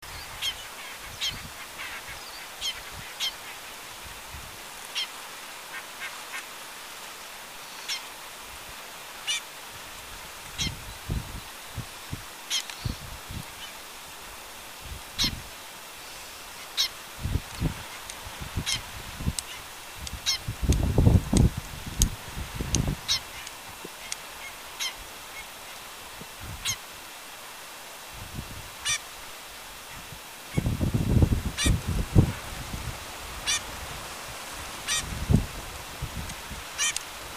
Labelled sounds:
Trumpeter Finch (Bucanetes githagineus)
- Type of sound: call
- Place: El Cortijo, Fuerteventura, Spain
- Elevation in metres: 70
- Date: 2008-03-07 10:30